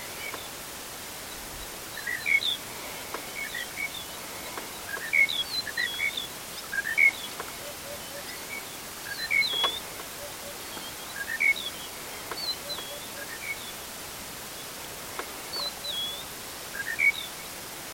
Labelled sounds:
Monotonous Lark (Mirafra passerina)
- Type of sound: song